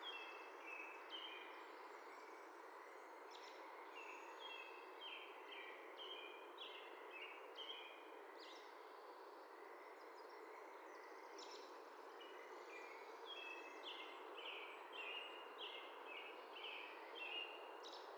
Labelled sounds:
American Robin (Turdus migratorius)
- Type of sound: song
- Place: Pacific Spirit Regional Park, British Columbia, Canada
- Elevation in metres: 80
- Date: 2019-03-21 05:30
- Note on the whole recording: Applied high pass filter (1000 Hz/6dB & 400 Hz/36dB)